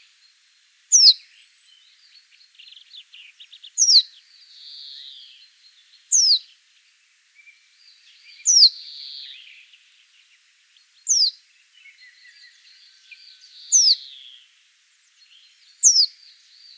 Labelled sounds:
Common Reed Bunting (Emberiza schoeniclus)
- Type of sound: call